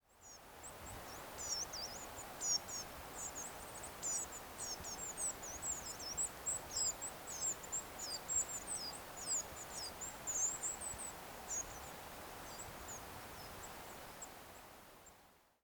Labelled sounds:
Coal Tit (Periparus ater)
- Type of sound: flight call
- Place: Gäfner Höhe, Laterns, Vorarlberg, Austria
- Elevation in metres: 1800
- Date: 2021-10-20 08:00
- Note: mountain pass, 1790m asl, "DayMig", flock starting from small trees, flying over